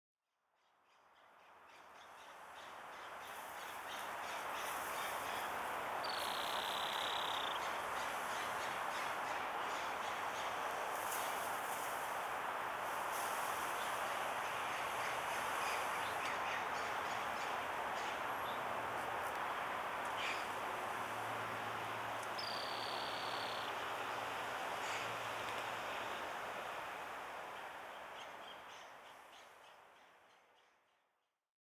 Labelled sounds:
Tufted Tit-Tyrant (Anairetes parulus)
- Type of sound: call
- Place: Vitacura (near Santiago), Santiago, Región Metropolitana, Chile
- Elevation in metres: 700
- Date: 2022-05-19 14:30